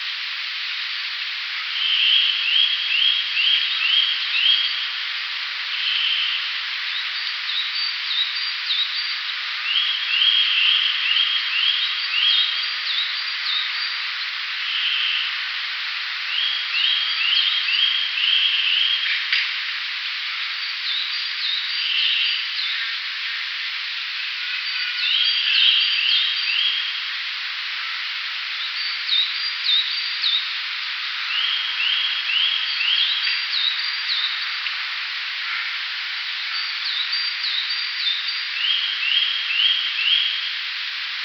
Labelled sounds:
Eurasian Nuthatch (Sitta europaea)
- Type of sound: call